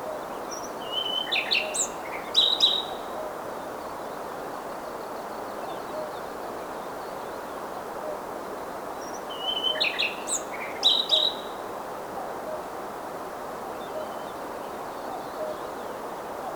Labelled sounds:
Siberian Rubythroat (Calliope calliope)